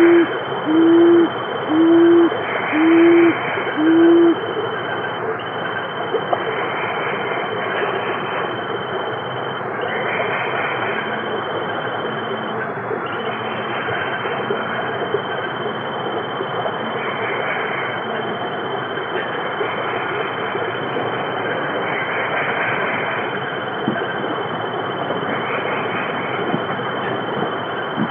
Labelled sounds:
Papuan Frogmouth (Podargus papuensis)
- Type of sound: song